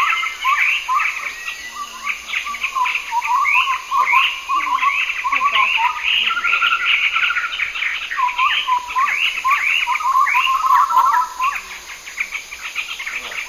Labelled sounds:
Chestnut-rumped Babbler (Stachyris maculata)